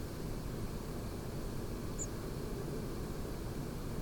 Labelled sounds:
Bay-breasted Warbler (Setophaga castanea)
- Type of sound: nocturnal flight call
- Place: Cavan-Monaghan (near Millbrook), Peterborough County, Ontario, Canada
- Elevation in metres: 240
- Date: 2021-08-15 02:30
- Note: Millbrook Nocturnal Flight Call Station